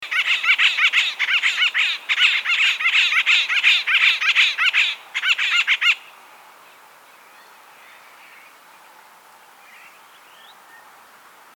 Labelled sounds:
Black-lored Babbler (Turdoides sharpei)
- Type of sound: call
- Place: Ndutu Safari Lodge, Ngorongoro, Arusha Region, Tanzania
- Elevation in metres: 1600
- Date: 2017-11-03 16:41
- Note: [Thanks to James Bradley for confirming the ID]